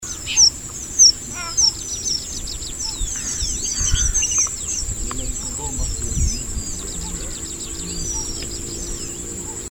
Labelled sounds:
Red Avadavat (Amandava amandava)
- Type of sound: song
- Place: kosamba, India
- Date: 2012-07-08